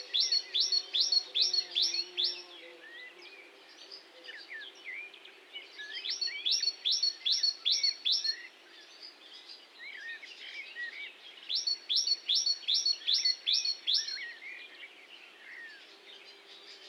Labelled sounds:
Great Tit (Parus major)
- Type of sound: song